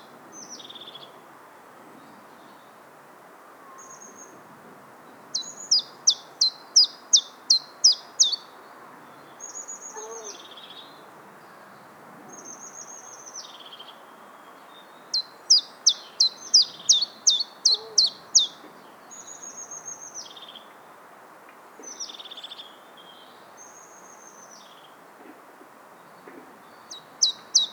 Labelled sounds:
Common Chiffchaff (Phylloscopus collybita)
- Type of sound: song